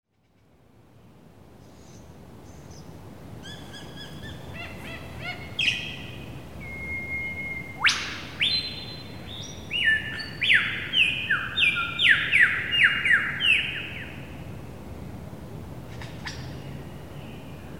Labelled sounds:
Superb Lyrebird (Menura novaehollandiae)
- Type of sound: song
- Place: Sherbrooke Forest, Yarra Ranges, Victoria, Australia
- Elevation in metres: 500
- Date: 2019-08-08 09:00
- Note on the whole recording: In Woi wurrung, the language of the Wurundjeri people, the Traditional Owners of this part of outer Melbourne, Superb Lyrebirds are known as Buln Buln and are understood as multi-linguists rather than mimics. With the expert guidance of Jan Incoll from the Sherbrooke Lyrebird Study Group, this is a recording of the song of a male Superb Lyrebird in Sherbrooke Forest, and an answering/responsive song can be heard in the distance. The bird allowed us to get remarkably near. His song includes renditions of Eastern Whipbird, Black Cockatoo, Laughing Kookaburra, Red Wattlebird, Common Blackbird, Pied Currawong plus the Lyrebird’s own call. This is the mating season for the birds, very early Spring. Cool temperate rainforest dominated by Mountain Ash and tree ferns. Rich dense undergrowth. Cold and windy. Translation kindly provided by Wurundjeri artist and linguist Mandy Nicholson